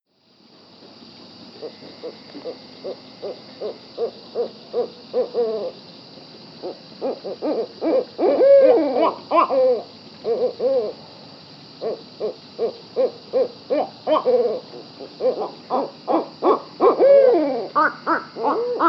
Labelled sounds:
Barred Owl (Strix varia)
- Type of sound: duet, song
- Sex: female, male
- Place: Plauche camp, Plaucheville, Avoyelles Parish, Louisiana, United States
- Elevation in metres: 10
- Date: 2017-03-31 21:00
- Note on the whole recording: Field Number: LA2017 JRS 01